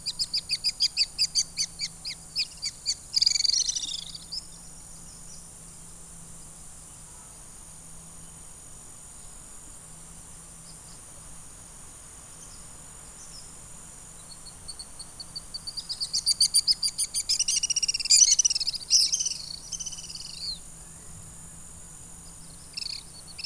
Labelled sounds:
House Swift (Apus nipalensis)
- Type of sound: call